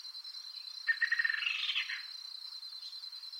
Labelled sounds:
Rusty-winged Antwren (Herpsilochmus frater)
- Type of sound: song
- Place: Aguas Verdes, San Martin, Peru
- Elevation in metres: 1100
- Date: 2015-07-01 08:00